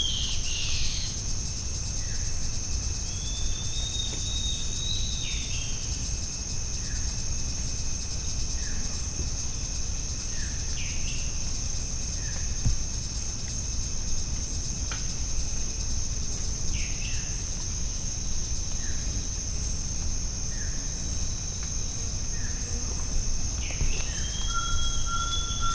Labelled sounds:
Hairy-crested Antbird (Rhegmatorhina melanosticta)
- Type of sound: song